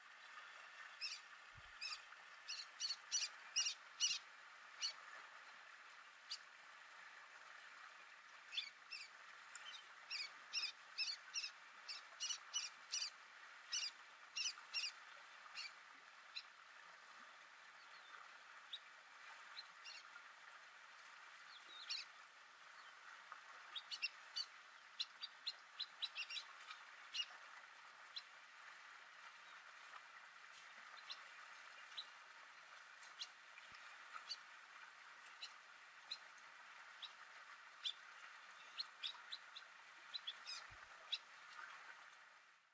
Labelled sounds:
Little Tern (Sternula albifrons)
- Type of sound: call
- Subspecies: guineae
- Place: Lagunes de Palmarin, Fatick, Senegal
- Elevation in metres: 0
- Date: 2015-11-27 17:00
- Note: A few birds calling while feeding on a lagoon. Same birds as XC292989. Presumably resident ssp. guineae